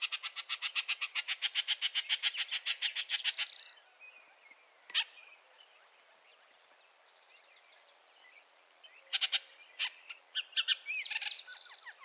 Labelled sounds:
Bullock's Oriole (Icterus bullockii)